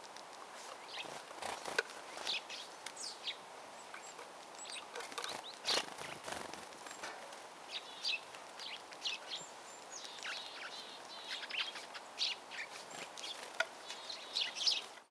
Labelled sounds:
Eurasian Tree Sparrow (Passer montanus)
- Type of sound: call